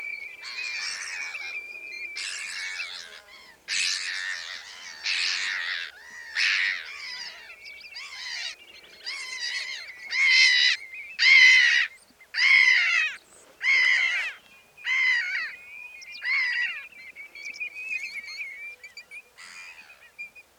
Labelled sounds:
Black-headed Gull (Chroicocephalus ridibundus)
- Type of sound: call, flight call
- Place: Leuchtturm - Westerhever (near Westerhever), Schleswig-Holstein, Germany
- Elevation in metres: 0
- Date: 2023-08-21 15:30